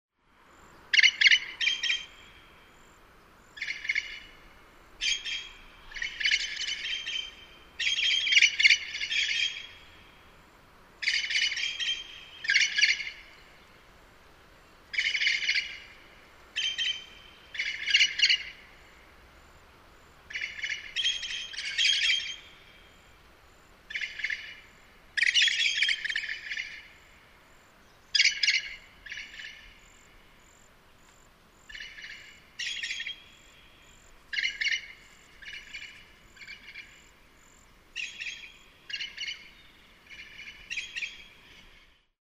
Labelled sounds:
Grey Currawong (Strepera versicolor)
- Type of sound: call
- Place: Missionary Road, North Bruny, Tasmania, Australia
- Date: 2023-10-30 12:00